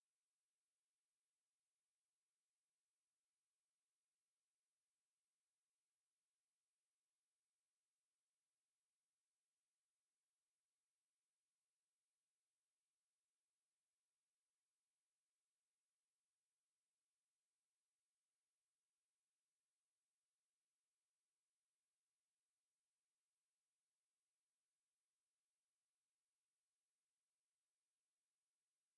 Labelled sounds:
Crested Drongo (Dicrurus forficatus)
- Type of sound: call